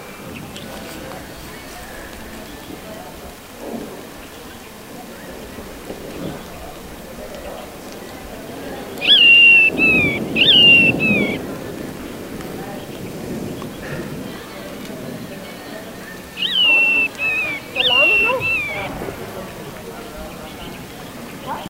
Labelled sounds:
Forest Rock Thrush (Monticola sharpei)
- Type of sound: song